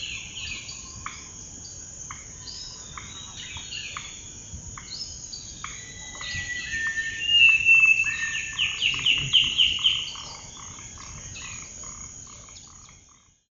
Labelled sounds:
Rufous-crowned Babbler (Malacopteron magnum)
- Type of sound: song